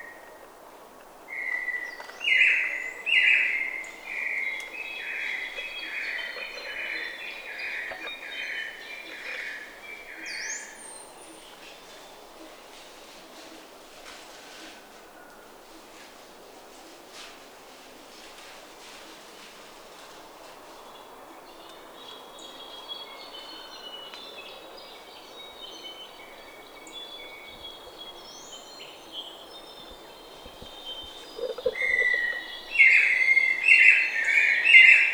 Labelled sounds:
Singing Quail (Dactylortyx thoracicus)
- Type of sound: song